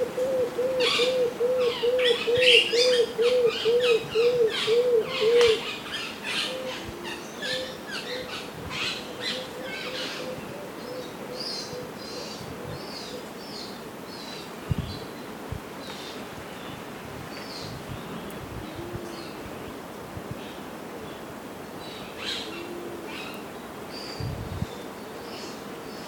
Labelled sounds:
Mariana Fruit Dove (Ptilinopus roseicapilla)
- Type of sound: song